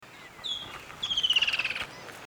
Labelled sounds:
Woodland Kingfisher (Halcyon senegalensis)
- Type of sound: call
- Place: 2km south of Kanyarkwat, Trans-Nzoia County, Kenya
- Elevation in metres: 1800
- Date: 2020-02-26 08:30